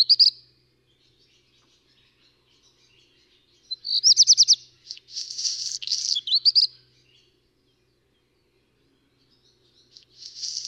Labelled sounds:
Black Redstart (Phoenicurus ochruros)
- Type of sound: song